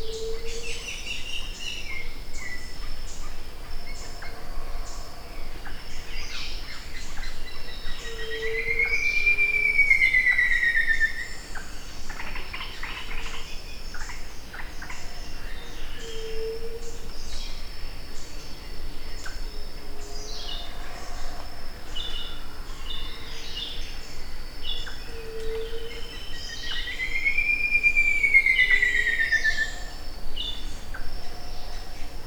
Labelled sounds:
Ivory-billed Woodcreeper (Xiphorhynchus flavigaster)
- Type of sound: song